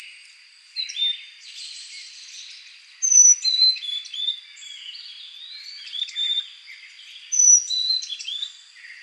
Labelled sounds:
Carolina Chickadee (Poecile carolinensis)
- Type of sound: call
- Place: Hendrix Habitat - Fairview, Williamson County, Tennessee, United States
- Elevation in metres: 260
- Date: 2020-06-24 06:00